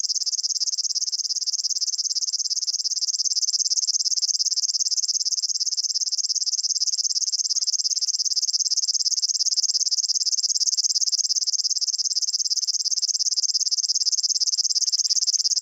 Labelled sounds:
River Warbler (Locustella fluviatilis)
- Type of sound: song